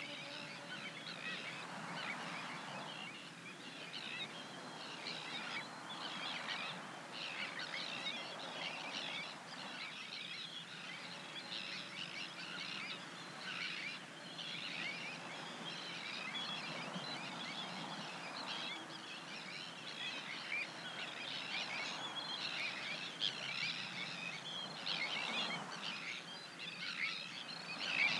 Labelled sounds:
Sandwich Tern (Thalasseus sandvicensis)
- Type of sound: flight call